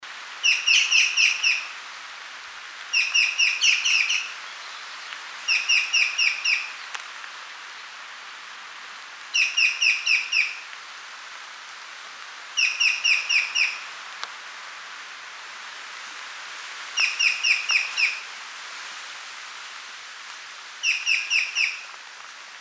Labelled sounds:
Beach Kingfisher (Todiramphus saurophagus)
- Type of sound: song
- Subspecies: saurophagus
- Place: near Hambere, Kolombangara, New Georgia Group, Western Province, Solomon Islands
- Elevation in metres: 5
- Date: 2015-09-08 15:42